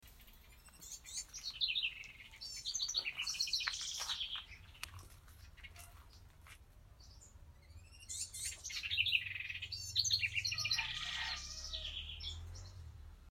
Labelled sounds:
House Wren (Troglodytes aedon)
- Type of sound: song
- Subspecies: albicans
- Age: adult
- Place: Samaniego, Samaniego, Nariño, Colombia
- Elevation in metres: 1600
- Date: 2020-07-10 12:00
- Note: Con la estudiante María José Díaz Montufar